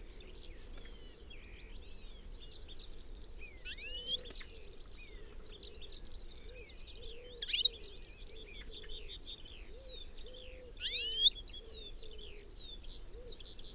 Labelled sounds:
European Goldfinch (Carduelis carduelis)